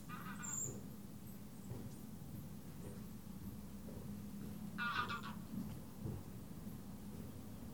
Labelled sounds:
Greylag Goose (Anser anser)
- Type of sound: nocturnal flight call
- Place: Amersfoort, Graaf Janlaan, Utrecht, Netherlands
- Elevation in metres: 10
- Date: 2018-11-18 08:00
- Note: I think anser anser, but I am not sure because of short calls closely following each other